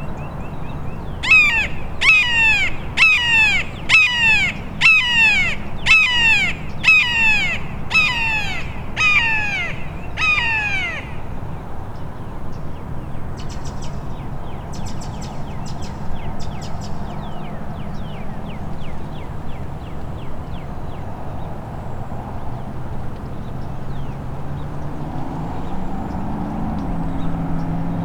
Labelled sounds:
Red-shouldered Hawk (Buteo lineatus)
- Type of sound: call